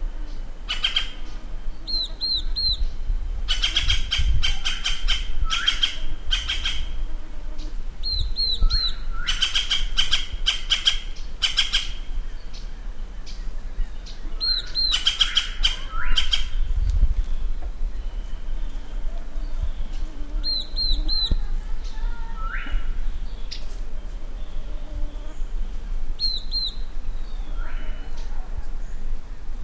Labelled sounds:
Tumbes Pewee (Contopus punensis)